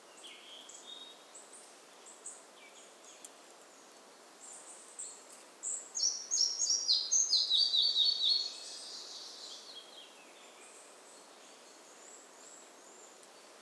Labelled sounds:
Red-breasted Flycatcher (Ficedula parva)
- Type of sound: song